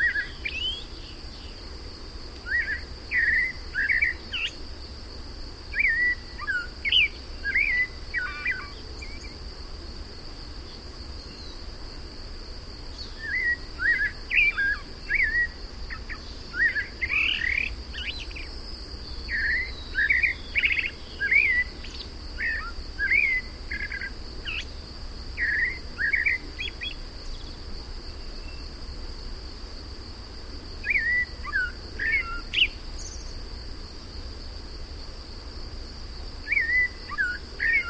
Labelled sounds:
Rufous-backed Thrush (Turdus rufopalliatus)
- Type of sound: song